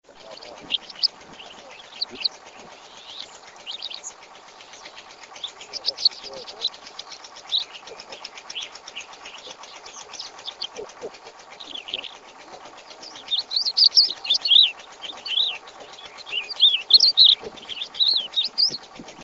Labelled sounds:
Crested Lark (Galerida cristata)
- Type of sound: song
- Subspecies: riggenbachi
- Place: Ouad Sousse, Morocco
- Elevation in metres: 100
- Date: 2008-09-24
- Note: two birds squaring off on the ground one seeming docile like a female and the other bird turning it's back to the sitting bird, raising it's crest and looking back. Water pump in the background